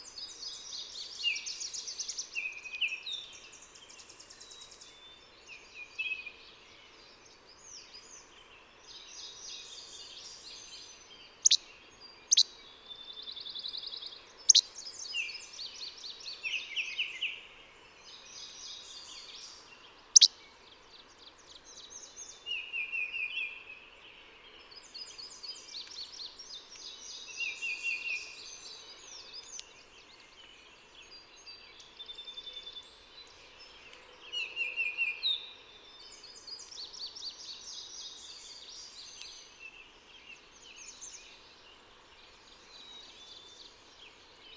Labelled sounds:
Least Flycatcher (Empidonax minimus)
- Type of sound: song